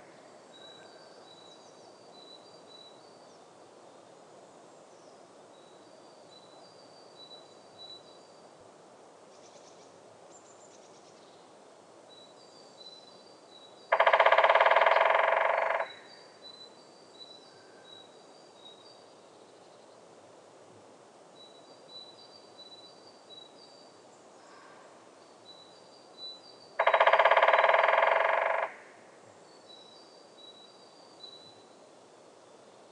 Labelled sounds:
White-backed Woodpecker (Dendrocopos leucotos)
- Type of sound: drumming